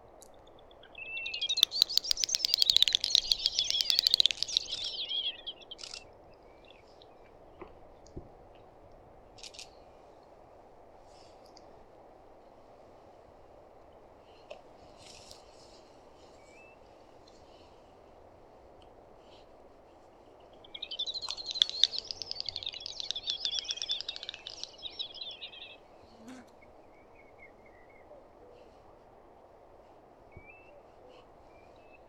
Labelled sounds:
Great Snipe (Gallinago media)
- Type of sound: song